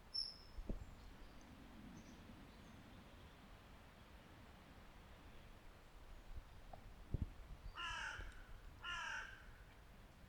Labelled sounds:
Carrion Crow (Corvus corone)
- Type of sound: call